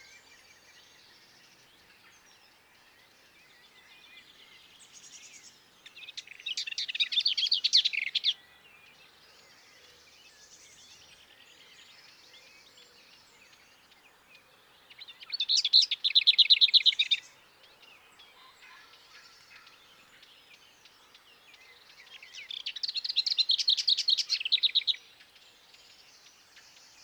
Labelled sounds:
Lesser Whitethroat (Curruca curruca)
- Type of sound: song